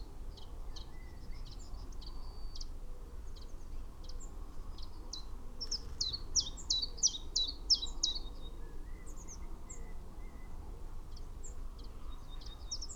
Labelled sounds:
Common Chiffchaff (Phylloscopus collybita)